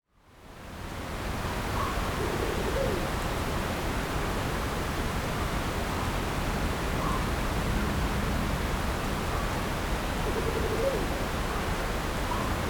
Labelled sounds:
Southern White-faced Owl (Ptilopsis granti)
- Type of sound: song
- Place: Kafue National Park, Zambia
- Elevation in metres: 1100
- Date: 2023-08-24 04:00